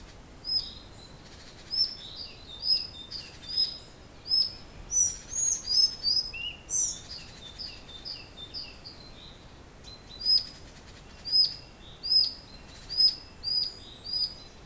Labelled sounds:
Collared Flycatcher (Ficedula albicollis)
- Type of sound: song
- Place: Szokolya, Vác District, Pest County, Hungary
- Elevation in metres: 300
- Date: 2015-04-19 05:20